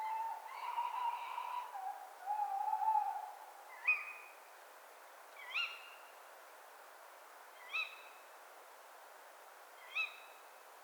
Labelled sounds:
Tawny Owl (Strix aluco)